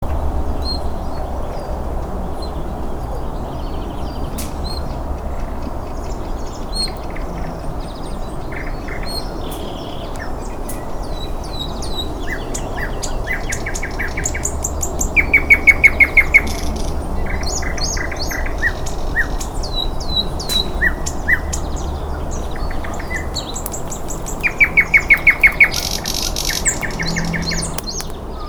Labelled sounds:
Thrush Nightingale (Luscinia luscinia)
- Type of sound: call, song
- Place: Moskakasy, Morgaushskiy rayon, Chuvashia, Russian Federation
- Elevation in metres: 180
- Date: 2016-05-15 19:30